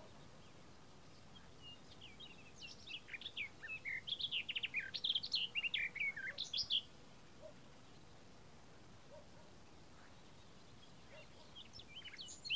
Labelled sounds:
Garden Warbler (Sylvia borin)
- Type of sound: song